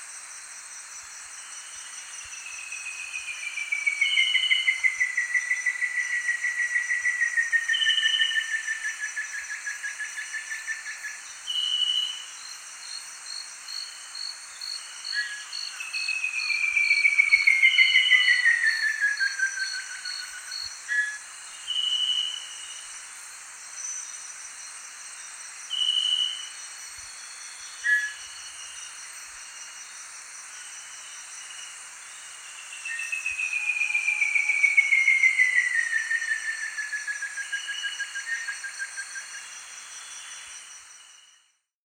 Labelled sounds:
Elegant Woodcreeper (Xiphorhynchus elegans)